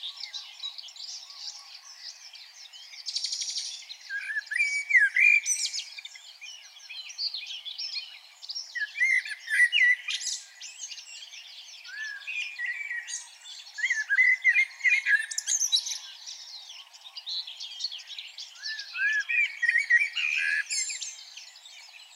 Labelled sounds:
Common Blackbird (Turdus merula)
- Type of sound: song